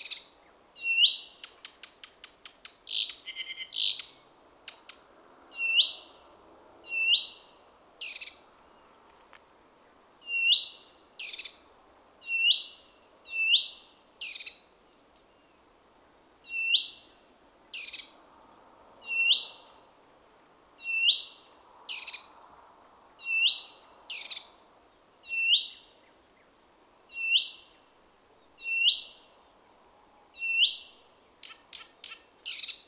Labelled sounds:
Blyth's Reed Warbler (Acrocephalus dumetorum)